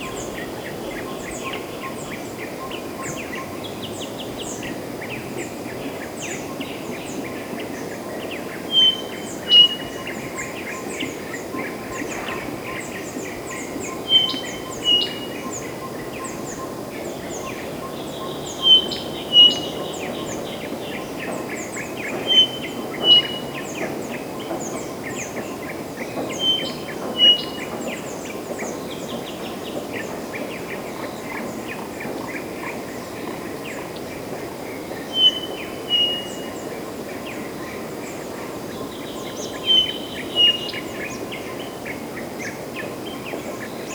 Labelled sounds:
Chinspot Batis (Batis molitor)
- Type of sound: song